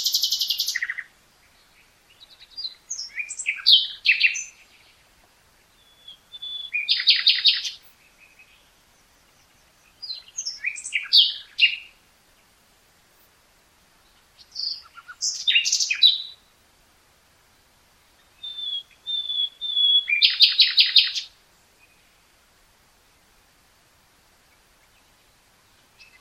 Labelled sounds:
Common Nightingale (Luscinia megarhynchos)
- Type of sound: song